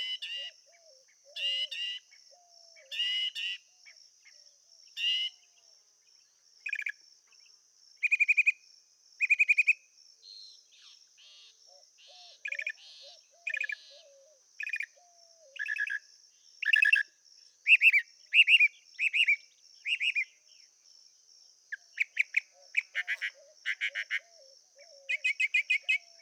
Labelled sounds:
Northern Mockingbird (Mimus polyglottos)